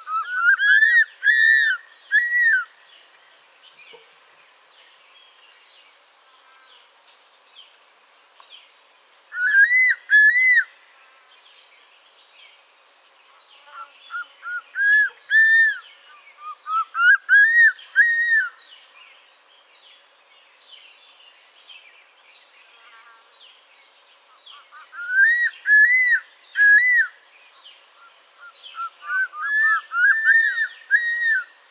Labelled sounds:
Crested Serpent Eagle (Spilornis cheela)
- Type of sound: flight call